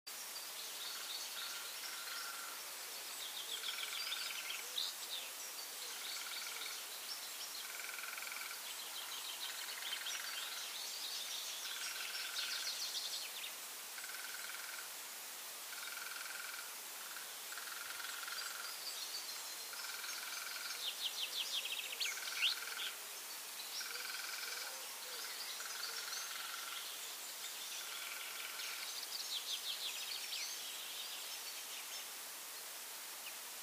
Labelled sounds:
Lesser Spotted Woodpecker (Dryobates minor)
- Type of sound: drumming
- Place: dehesa san francisco, santa olalla del cala, huelva, andalucía, Spain
- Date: 2016-05-21
- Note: El lugar donde se han realizado las grabaciones es una finca de monte mediterráneo dedicada a la ganadería ecológica. Mayormente es monte adehesado con algo de hierba pero también hay algunos roquedos, arroyos y abrevaderos